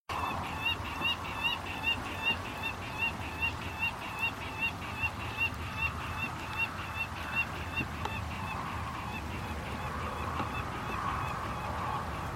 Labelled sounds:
Red-chested Flufftail (Sarothrura rufa)
- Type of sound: call
- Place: Grahamstown (near Alicedale), Western District, Eastern Cape, South Africa
- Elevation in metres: 340
- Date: 2015-04-19 15:30
- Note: Bird seen during playback and heard calling in thick reeds